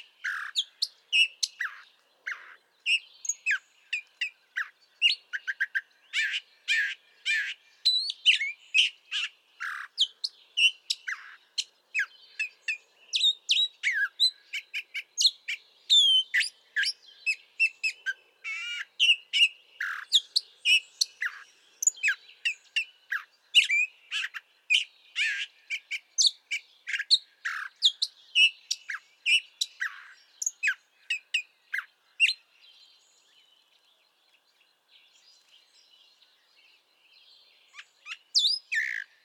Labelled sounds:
Ocellated Thrasher (Toxostoma ocellatum)
- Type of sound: song